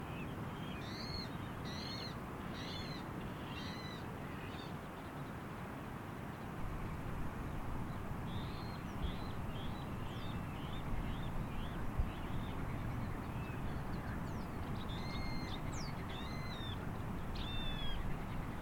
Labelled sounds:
Water Rail (Rallus aquaticus)
- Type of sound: call
- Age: adult
- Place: Arrondissement de Quimper (near Tréguennec), Finistere, Brittany, France
- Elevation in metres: 10
- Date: 2022-04-14 20:01